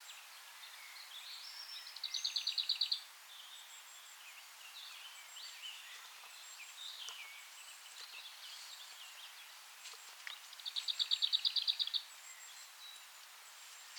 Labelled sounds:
Lesser Whitethroat (Curruca curruca)
- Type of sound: song
- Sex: male
- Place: London Borough of Barnet (near London), Greater London, England, United Kingdom
- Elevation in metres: 70
- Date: 2021-05-27 10:26
- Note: high pass filter to reduce background noise